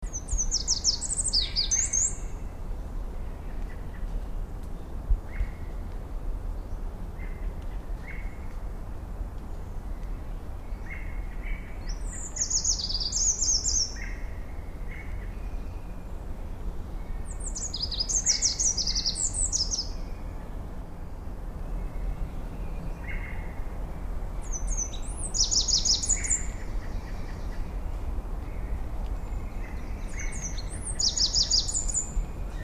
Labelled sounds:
Red Warbler (Cardellina rubra)
- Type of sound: song
- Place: contreras Mexico DF, Mexico
- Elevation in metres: 2700
- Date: 2006-05-31 8:30